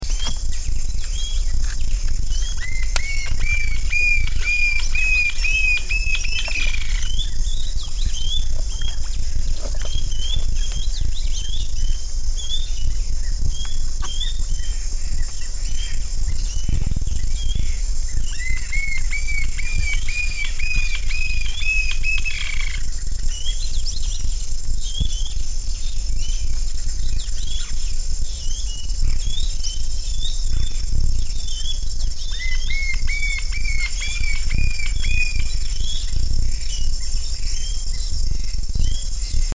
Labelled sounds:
White-chinned Jacamar (Galbula tombacea)
- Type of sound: song
- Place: Explornapo Lodge, Napo River, Loreto, Peru
- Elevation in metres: 200
- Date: 2005-07-20 15:30